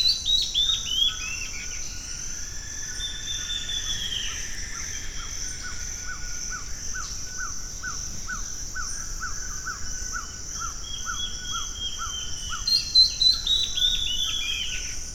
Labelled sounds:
Southern Chestnut-tailed Antbird (Sciaphylax hemimelaena)
- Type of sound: song